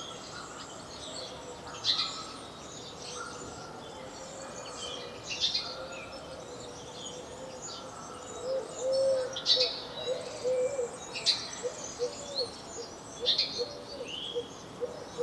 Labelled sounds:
House Sparrow (Passer domesticus)
- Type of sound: call